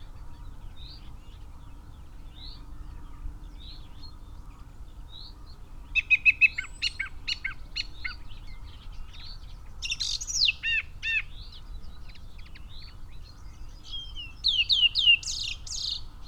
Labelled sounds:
Song Thrush (Turdus philomelos)
- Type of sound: song